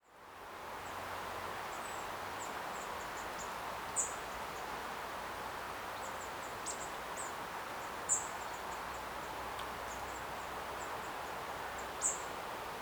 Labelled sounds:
European Robin (Erithacus rubecula)
- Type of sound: call, song
- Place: Gemeinde Meiningen (near Meiningen), Feldkirch District, Vorarlberg, Austria
- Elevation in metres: 420
- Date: 2021-10-30 08:30